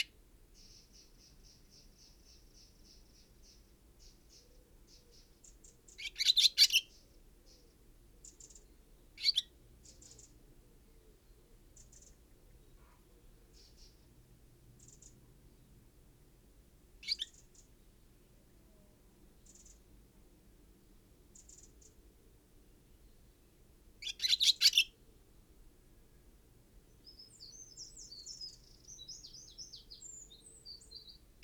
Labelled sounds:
Barn Swallow (Hirundo rustica)
- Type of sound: song